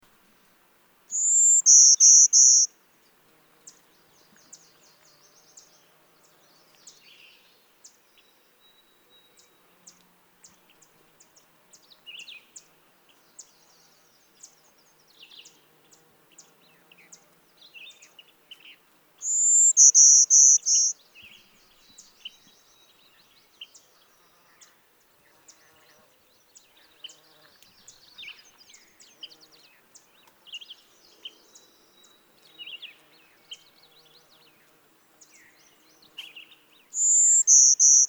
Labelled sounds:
Golden-winged Warbler (Vermivora chrysoptera)
- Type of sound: song
- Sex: male
- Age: adult
- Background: Veery (Catharus fuscescens)
- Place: S Weston Rd, Chippewa County, Michigan, United States
- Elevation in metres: 200
- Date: 2021-05-29 19:50